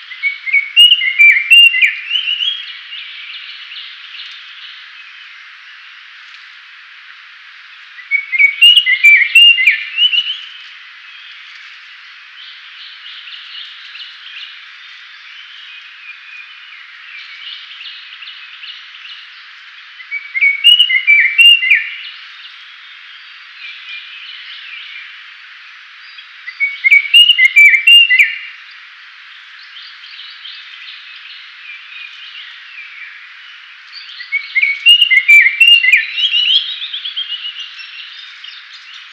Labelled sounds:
Dapple-throat (Arcanator orostruthus)
- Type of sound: song